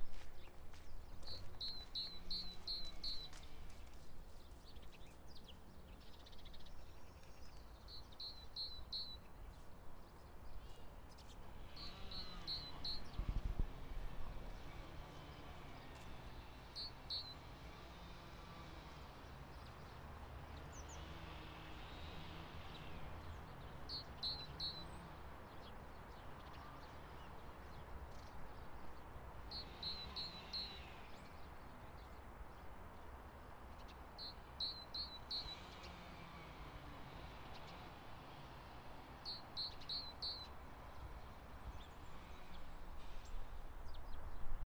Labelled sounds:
Great Tit (Parus major)
- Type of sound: song